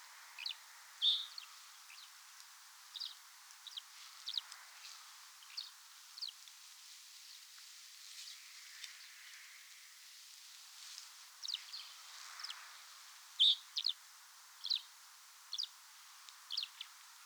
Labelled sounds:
Common Reed Bunting (Emberiza schoeniclus)